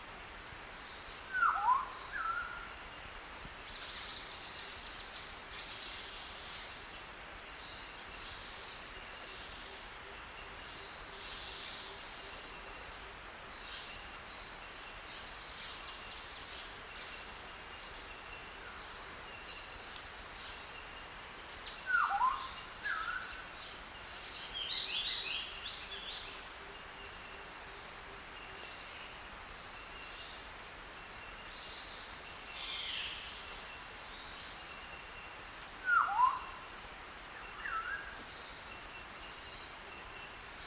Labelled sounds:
Sao Tome Oriole (Oriolus crassirostris)
- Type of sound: song
- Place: Monte Carmo, Sao Tome
- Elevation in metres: 130
- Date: 2016-08-13 12:00